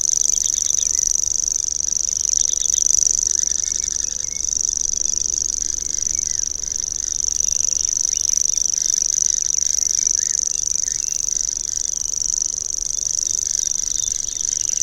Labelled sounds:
Sedge Warbler (Acrocephalus schoenobaenus)
- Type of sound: song